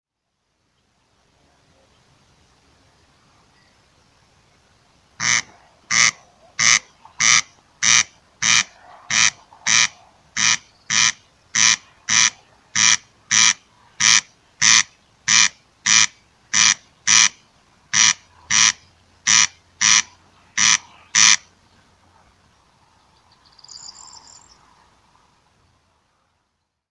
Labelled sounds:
Corn Crake (Crex crex)
- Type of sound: song
- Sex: male
- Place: Sveti Iliya, Strelcha, Pazardzhik Province, Bulgaria
- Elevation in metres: 480
- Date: 2016-04-23 17:02